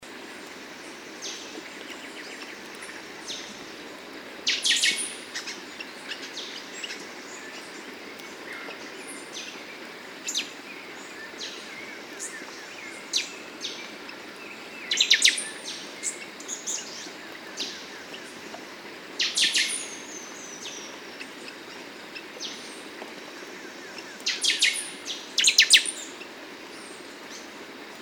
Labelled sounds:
Buffy-fronted Seedeater (Sporophila frontalis)
- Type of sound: call, song
- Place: Teresópolis. Três Picos State Park. Fazenda Jacarandá, Brazil
- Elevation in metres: 1400
- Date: 2008-11-11 07:15